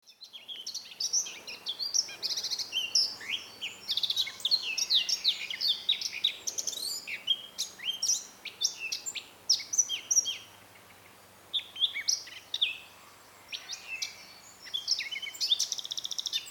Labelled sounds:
Eurasian Blackcap (Sylvia atricapilla)
- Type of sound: imitation, song
- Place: Old Woking, Surrey, England, United Kingdom